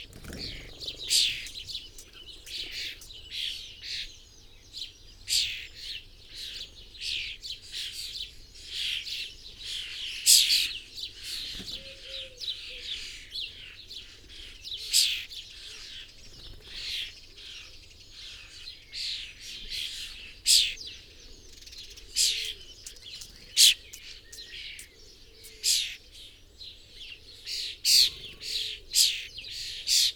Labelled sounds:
Common Starling (Sturnus vulgaris)
- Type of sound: call